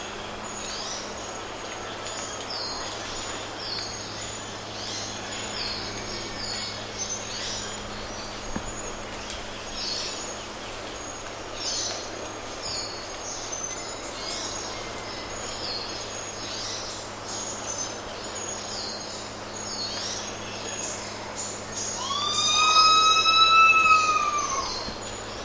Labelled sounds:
Philippine Megapode (Megapodius cumingii)